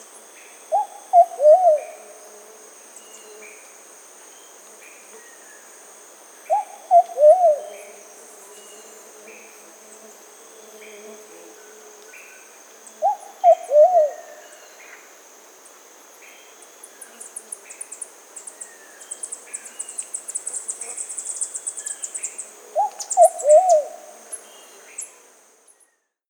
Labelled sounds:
Plumbeous Pigeon (Patagioenas plumbea)
- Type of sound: song
- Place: Reserva Natural La Isla Escondida, Orito, Putumayo, Colombia
- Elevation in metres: 850
- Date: 2020-12-01 15:00